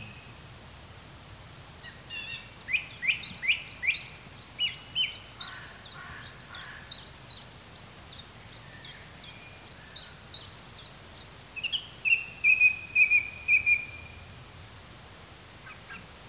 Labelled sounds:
Song Thrush (Turdus philomelos)
- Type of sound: song